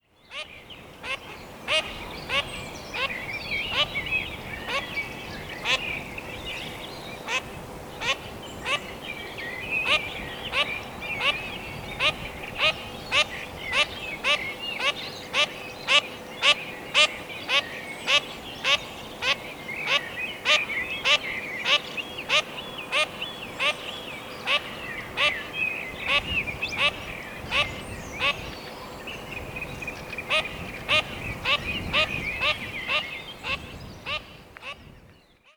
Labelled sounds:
Eurasian Teal (Anas crecca)
- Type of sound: call
- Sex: female
- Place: Vuosaari, Helsinki, Uusimaa, Finland
- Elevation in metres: 0
- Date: 2020-04-15 05:30